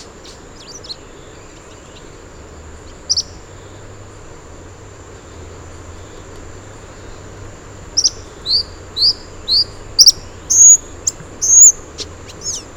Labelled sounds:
Scaly-breasted Hummingbird (Phaeochroa cuvierii)
- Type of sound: song